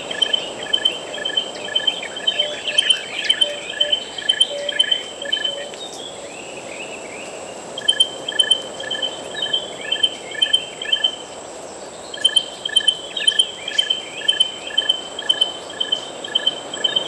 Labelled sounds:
Stierling's Wren-Warbler (Calamonastes stierlingi)
- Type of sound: song